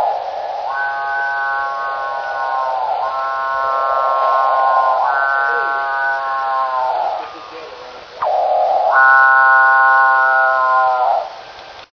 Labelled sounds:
Capuchinbird (Perissocephalus tricolor)
- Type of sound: song